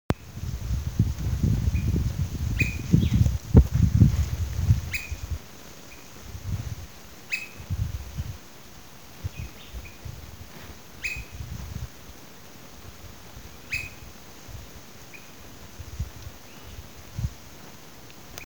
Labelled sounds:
Brown-crested Flycatcher (Myiarchus tyrannulus)
- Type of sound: call
- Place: Guanaja, Road to North-East Bight, Honduras
- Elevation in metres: 30
- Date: 2016-12-01 10:30